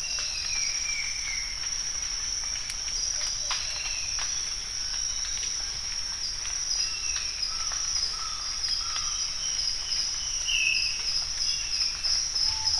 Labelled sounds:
Tschudi's Woodcreeper (Xiphorhynchus chunchotambo)
- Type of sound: call